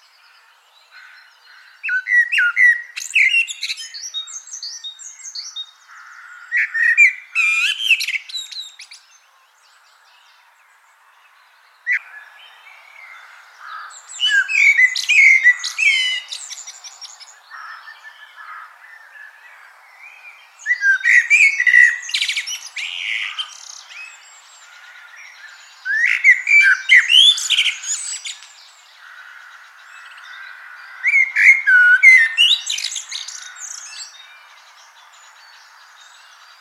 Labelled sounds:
Common Blackbird (Turdus merula)
- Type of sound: song